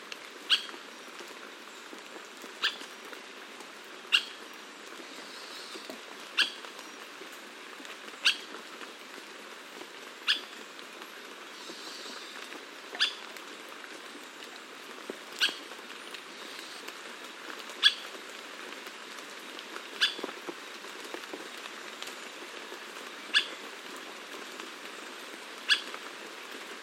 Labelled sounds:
White-eyed Foliage-gleaner (Automolus leucophthalmus)
- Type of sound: call
- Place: Boa Nova wet forest, Bahia, Brazil
- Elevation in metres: 800
- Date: 2017-03-16 07:00